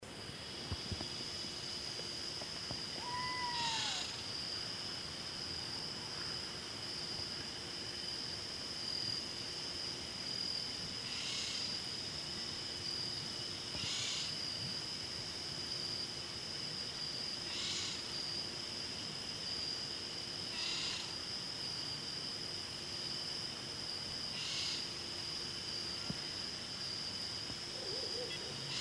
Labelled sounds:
Mottled Owl (Strix virgata)
- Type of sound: call
- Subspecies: virgata
- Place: Magdalena: San Lorenzo ridge, Sierra Nevada de Santa Marta, Colombia
- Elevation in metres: 1410
- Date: 2007-02-23 18:30